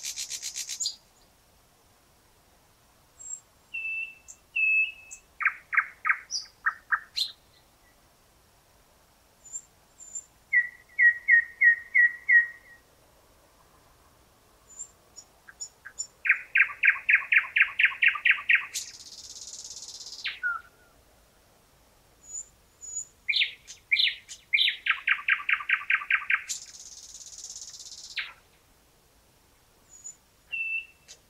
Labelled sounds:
Thrush Nightingale (Luscinia luscinia)
- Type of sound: song